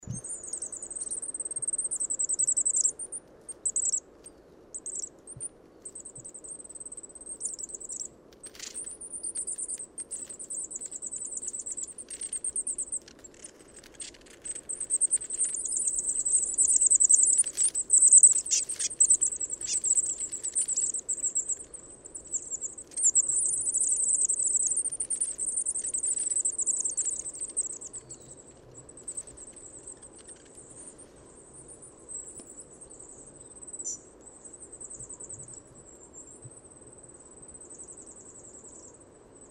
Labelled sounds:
Goldcrest (Regulus regulus)
- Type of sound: call
- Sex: female, male
- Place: Åstarpe mosse, Skåne County, Sweden
- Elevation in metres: 190
- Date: 2022-03-22 10:00
- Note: Four Goldcrests (at least 1 male and 1 female) in very close formation in a hurried, whirling chase between trees (Spruce, Picea) at low level, crashing into the branches, calling intensely. The chase was preceded by a male courting a female, seconds before recording starts